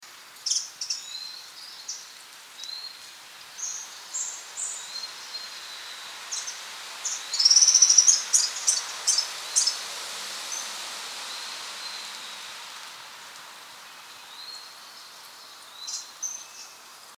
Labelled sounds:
Panamanian Tyrannulet (Phylloscartes flavovirens)
- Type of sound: call
- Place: Metrepolitano Park, Panama
- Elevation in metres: 40
- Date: 2016-12-27